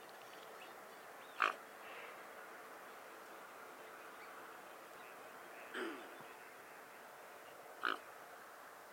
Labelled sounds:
Mute Swan (Cygnus olor)
- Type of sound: call
- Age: juvenile
- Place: Oudewater, Oudewater, Utrecht, Netherlands
- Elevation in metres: 0
- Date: 2019-11-05 16:30
- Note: This call was given by a 1st winter swimming in a small ditch with both its parents. It was probably given as a reaction to my close presence